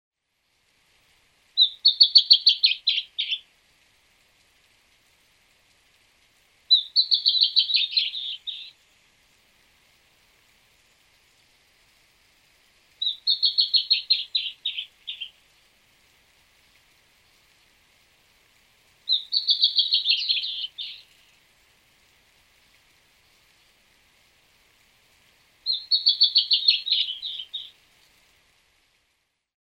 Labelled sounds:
Bertoni's Antbird (Drymophila rubricollis)
- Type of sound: song
- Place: Itatiaia NP, Tres Picos trail, RJ, Brazil